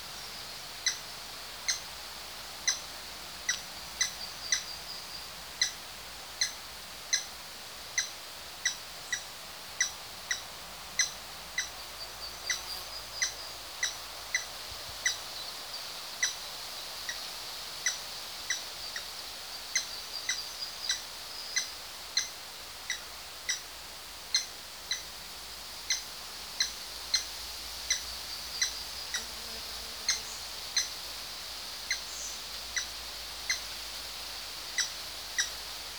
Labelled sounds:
Grey-headed Woodpecker (Picus canus)
- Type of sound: call
- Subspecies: canus
- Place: Main-Spessart (near Fellen), Unterfranken, Bayern, Germany
- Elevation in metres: 420
- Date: 2016-07-01 15:00
- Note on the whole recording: Bird was calling and hiding in an oak tree. Recorded with an Sony Xperia Z3 -Smartphone and the Easy Voice Recorder Pro App (windy conditions)